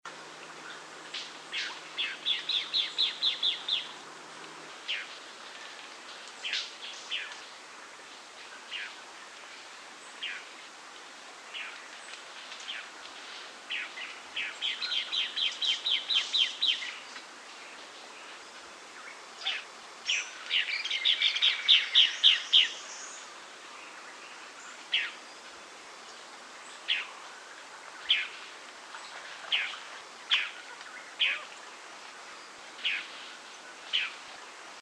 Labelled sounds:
Three-striped Flycatcher (Conopias trivirgatus)
- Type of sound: call, song
- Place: Rio Vermelho, Barra do Una, São Sebastião, São Paulo, Brazil
- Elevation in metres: 10
- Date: 2004-08-16 8:50
- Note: DCB 477-22